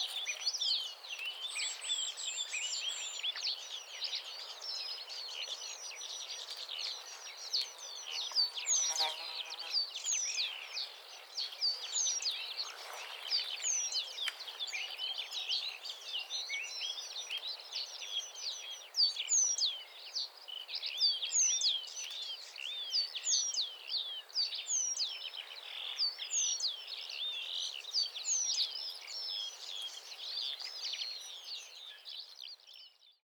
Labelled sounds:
Eurasian Penduline Tit (Remiz pendulinus)